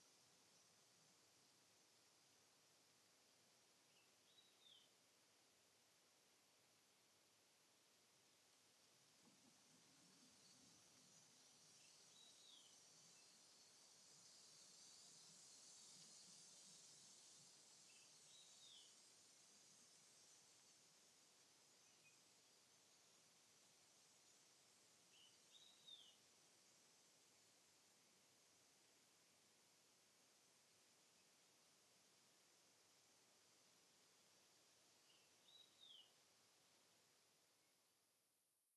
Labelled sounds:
Olive-sided Flycatcher (Contopus cooperi)
- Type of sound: song